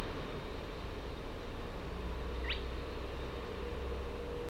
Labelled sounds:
Spotted Crake (Porzana porzana)
- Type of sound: nocturnal flight call
- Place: Wendlohstraße (near Hamburg), Hamburg, Germany
- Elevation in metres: 10
- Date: 2021-04-16 03:30